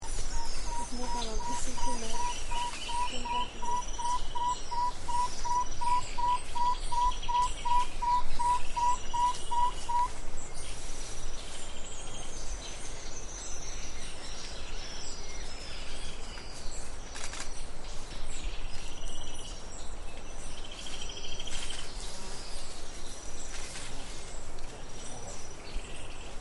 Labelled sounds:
Spotted Bamboowren (Psilorhamphus guttatus)
- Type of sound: song
- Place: Fazenda Angelim, Ubatuba, SP, Brazil
- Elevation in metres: 30
- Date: 2011-12-01 08:37
- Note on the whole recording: Song bout from same bird and recording session as XC131421. This is a reliable spot for this species. Bird was about 3m overhead in low-hanging vines and vegetation in lowland Atlantic forest